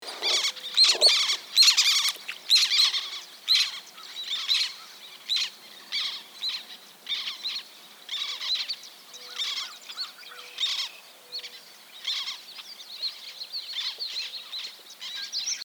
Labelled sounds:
Black Tern (Chlidonias niger)
- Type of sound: call
- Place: Glacial Lakes State Park, Pope County, Minnesota, United States
- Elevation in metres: 380
- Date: 2018-07-24 06:43